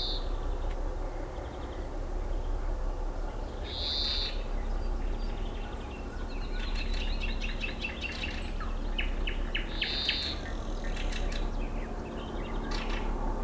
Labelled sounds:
European Greenfinch (Chloris chloris)